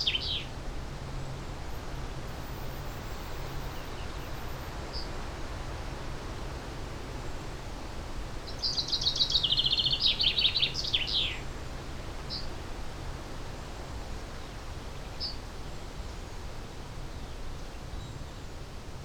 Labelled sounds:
Common Chaffinch (Fringilla coelebs)
- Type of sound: song